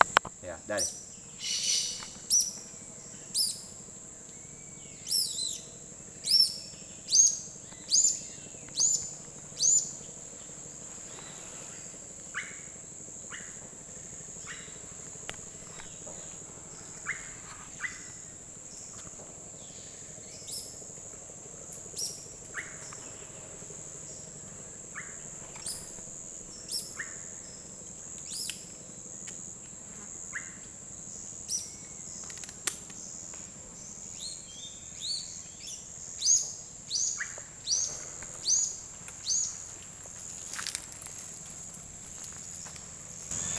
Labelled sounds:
Orange-eyed Flatbill (Tolmomyias traylori)
- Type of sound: song
- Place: Otorongo Lodge, río Amazonas, Maynas, Loreto, Peru
- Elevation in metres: 90
- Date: 2019-05-04 09:30
- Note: Se usó reclamo para observar a la especie a la orilla del río Amazonas. Se encontró a una altura de 2 m sobre el nivel del suelo, en los alrededores de lodge Otorongo Expeditions